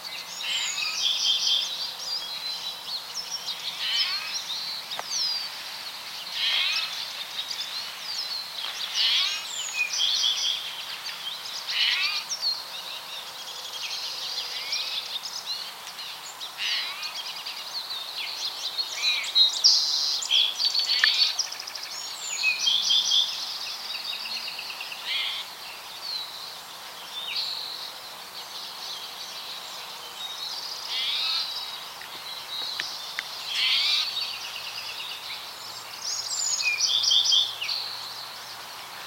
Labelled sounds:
Spotted Towhee (Pipilo maculatus)
- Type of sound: call